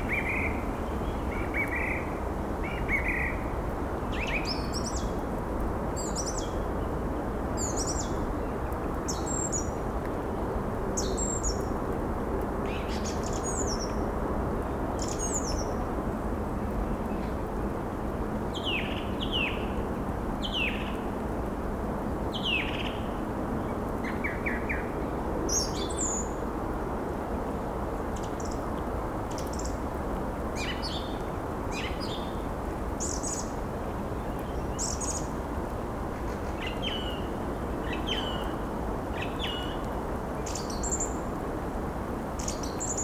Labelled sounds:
Song Thrush (Turdus philomelos)